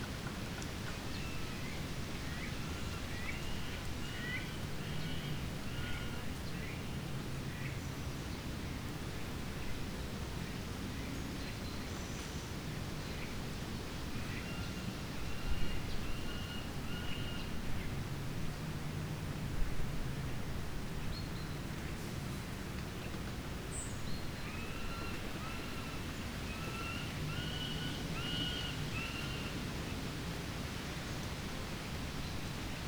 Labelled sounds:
Peregrine Falcon (Falco peregrinus)
- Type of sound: begging call
- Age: juvenile
- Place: Bratislava, Bratislava III, Bratislava Region, Slovakia
- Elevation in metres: 420
- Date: 2023-07-05 11:00
- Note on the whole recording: probably one calling juvenile in tree crowns, an oak-beech forest, low wind, clear sky, +25 degrees Celsius